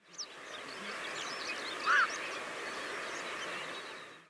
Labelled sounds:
Black-crowned Night Heron (Nycticorax nycticorax)
- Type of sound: alarm call
- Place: Breskens, Telpost, Netherlands
- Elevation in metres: 10
- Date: 2021-05-09 7:39